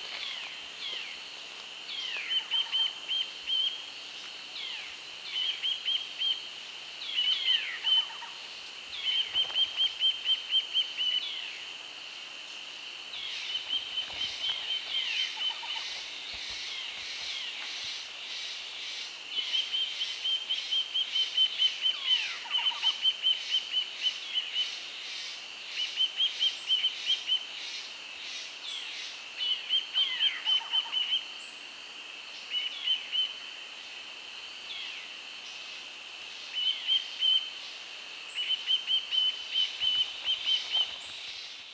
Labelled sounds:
Tiny Hawk (Accipiter superciliosus)